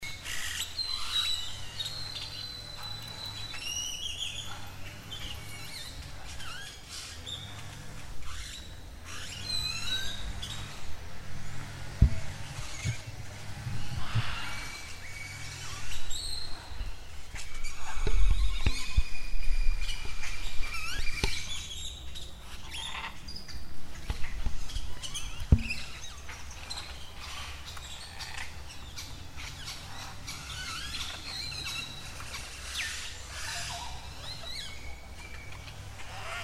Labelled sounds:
Great-tailed Grackle (Quiscalus mexicanus)
- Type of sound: call
- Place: The Lodge at Pico Bonito, Honduras
- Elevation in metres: 360
- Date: 2014-10-15 07:30